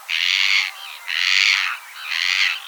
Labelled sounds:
Sandwich Tern (Thalasseus sandvicensis)
- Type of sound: call
- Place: Hyères, Var, Provence-Alpes-Côte d'Azur, France
- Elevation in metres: 0
- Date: 2017-06-18 20:00